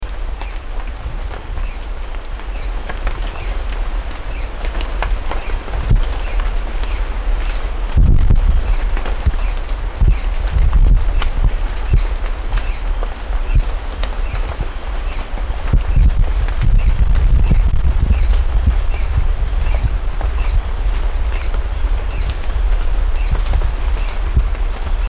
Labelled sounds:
White-whiskered Hermit (Phaethornis yaruqui)
- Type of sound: song
- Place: Bilsa, Mache-Chindul Hills, Ecuador
- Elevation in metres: 400
- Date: 2005-02-16 11:00
- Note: 4 birds at a lek